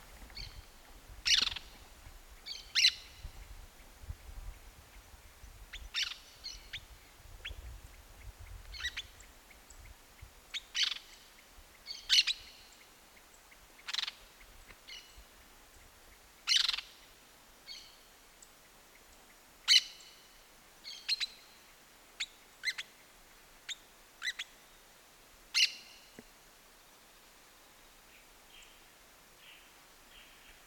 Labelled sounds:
Yellow-chevroned Parakeet (Brotogeris chiriri)
- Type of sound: call
- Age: adult
- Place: El Carmen Rivero Torrez (near El Carmen Rivero Tórrez), German Busch, Santa Cruz Department, Bolivia
- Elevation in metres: 140
- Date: 2022-06-30 08:37